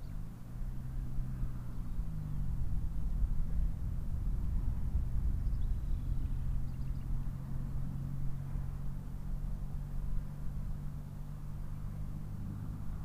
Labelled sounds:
Puna Pipit (Anthus brevirostris)
- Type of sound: song